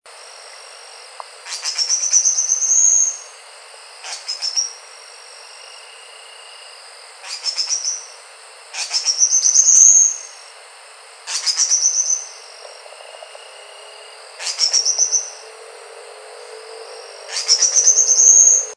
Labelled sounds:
Shiny Whistling Thrush (Myophonus melanurus)
- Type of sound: song
- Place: Beutong, Kabupaten Nagan Raya, Aceh, Indonesia
- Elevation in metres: 1800
- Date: 2018-07-11 17:00